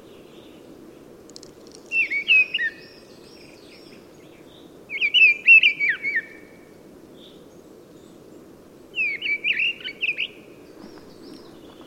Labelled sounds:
Mistle Thrush (Turdus viscivorus)
- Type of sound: song